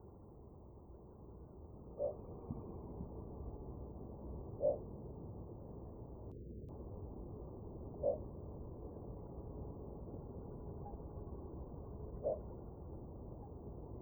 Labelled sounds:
Little Bittern (Ixobrychus minutus)
- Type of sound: song
- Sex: male
- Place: Arrondissement de Tournai-Mouscron (near Comines-Warneton), Hainaut, Wallonia, Belgium
- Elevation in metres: 10
- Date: 2022-06-04 16:00
- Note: Il s'agit d'une réunion de séquences (AUDACITY)